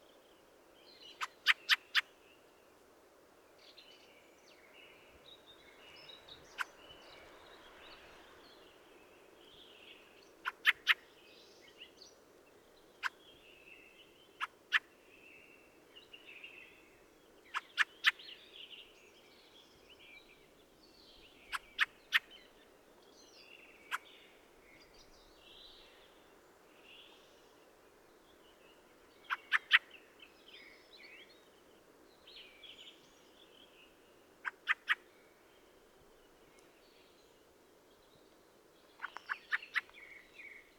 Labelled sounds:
Fieldfare (Turdus pilaris)